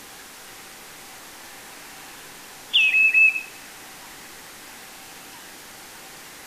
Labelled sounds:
Common Redshank (Tringa totanus)
- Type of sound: flight call, nocturnal flight call
- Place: Saint-Vincent-sur-Jard, Vendée, Pays de la Loire, France
- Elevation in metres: 10
- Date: 2022-04-18 02:15
- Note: SM4; Pre-Amp: 26 dB; Gain: 16 dB; HPF: 1 kHz Editing : Noise Reduction